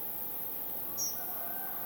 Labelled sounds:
Dunnock (Prunella modularis)
- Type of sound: nocturnal flight call
- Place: Ambazac, Haute-Vienne, Nouvelle-Aquitaine, France
- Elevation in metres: 400
- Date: 2023-09-10 05:00